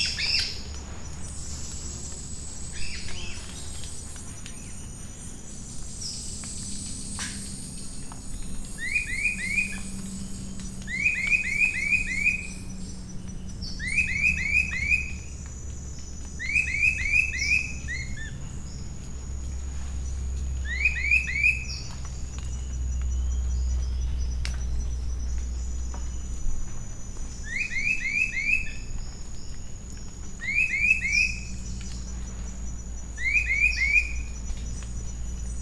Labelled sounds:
Citron-bellied Attila (Attila citriniventris)
- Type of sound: song